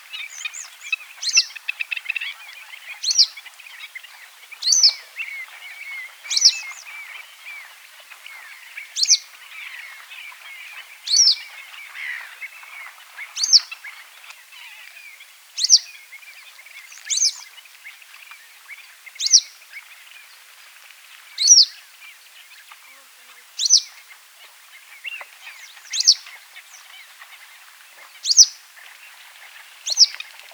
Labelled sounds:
Western Yellow Wagtail (Motacilla flava)
- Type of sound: call, flight call
- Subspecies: iberiae
- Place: Lansargues, Hérault, Occitanie, France
- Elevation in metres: 0
- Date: 2017-05-26 09:00